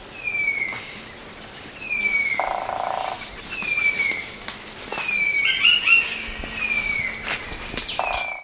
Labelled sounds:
Buff-throated Foliage-gleaner (Automolus ochrolaemus)
- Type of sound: song
- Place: Rio Grande forest reserve, Bolívar, Venezuela
- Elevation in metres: 160
- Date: 2010-03-10 00:00